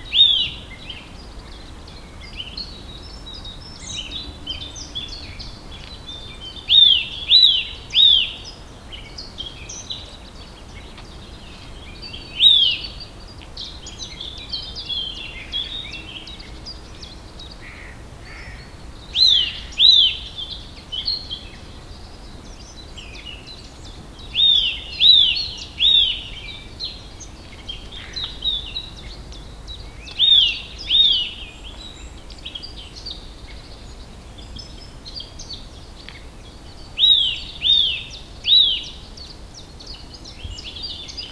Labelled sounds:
Eurasian Nuthatch (Sitta europaea)
- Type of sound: song